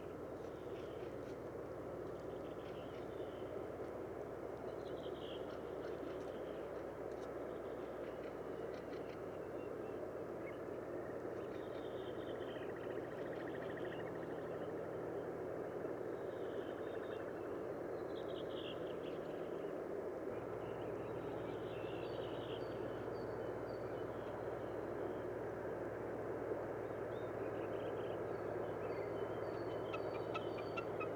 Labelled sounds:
Common Snipe (Gallinago gallinago)